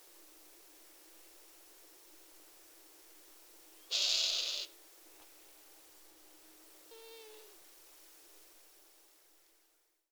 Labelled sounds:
Long-eared Owl (Asio otus)
- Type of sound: alarm call